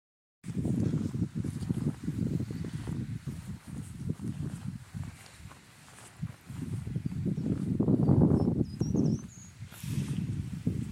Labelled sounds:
Short-toed Treecreeper (Certhia brachydactyla)
- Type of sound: song
- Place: Gislöv, Simrishamn Municipality, Skåne län, Sweden
- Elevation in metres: 10
- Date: 2023-04-29 09:35